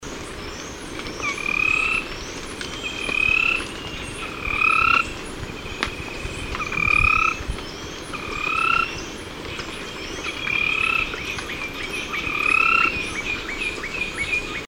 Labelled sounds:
Spillmann's Tapaculo (Scytalopus spillmanni)
- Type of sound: song, alternate song
- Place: Napo: pass of Cord. de los Guacamayos, Ecuador
- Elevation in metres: 2300
- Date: 1991-09-25 06:12